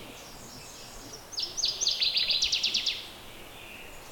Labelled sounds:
Northern Waterthrush (Parkesia noveboracensis)
- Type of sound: song
- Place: High Point State Park, Montague, Sussex County, New Jersey, United States
- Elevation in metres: 250
- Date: 2010-05-13